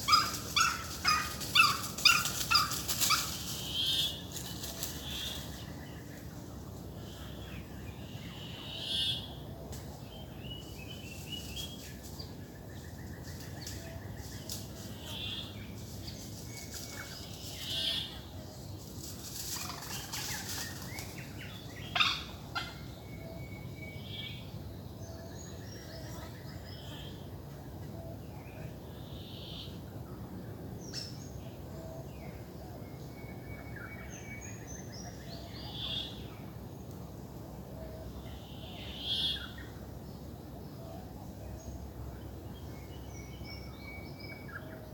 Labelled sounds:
Shining Flycatcher (Myiagra alecto)
- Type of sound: call